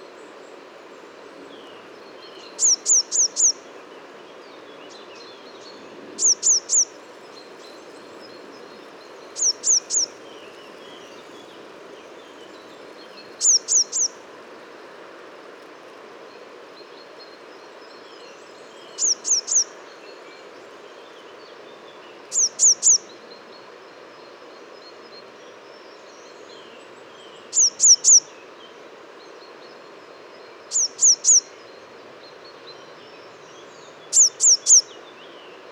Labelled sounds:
Great Tit (Parus major)
- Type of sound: alarm call